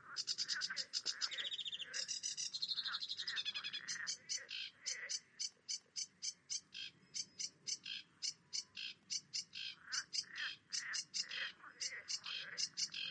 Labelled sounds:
Sedge Warbler (Acrocephalus schoenobaenus)
- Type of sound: song